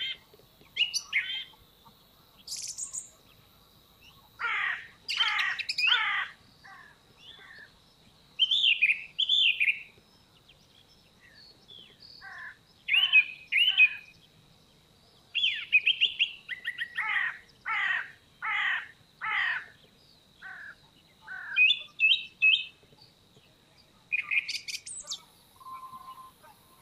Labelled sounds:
Song Thrush (Turdus philomelos)
- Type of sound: song